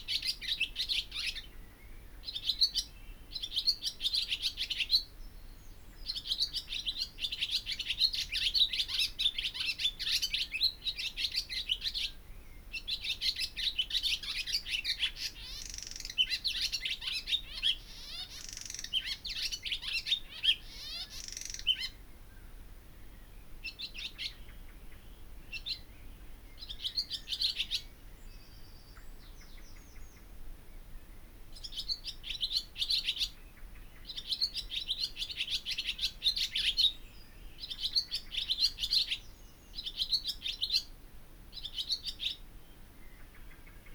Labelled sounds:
Barn Swallow (Hirundo rustica)
- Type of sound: song